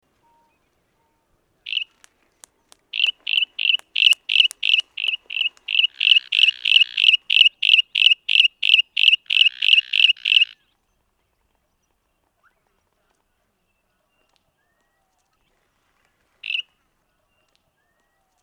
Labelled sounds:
Brown-tailed Apalis (Apalis flavocincta)
- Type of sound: song
- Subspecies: flavocincta
- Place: Negele - Filtu Road, 32 km east of Negele, Ethiopia
- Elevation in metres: 1200
- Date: 2015-01-04 10:00
- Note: song from a pair of birds moving high in grazed thornscrub